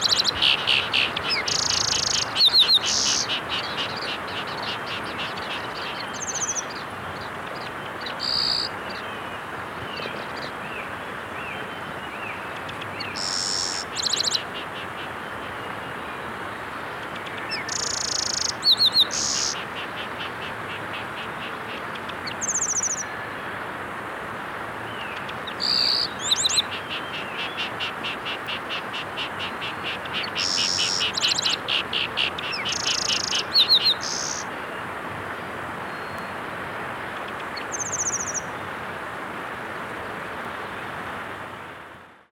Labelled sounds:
Grass Wren (Cistothorus platensis)
- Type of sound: duet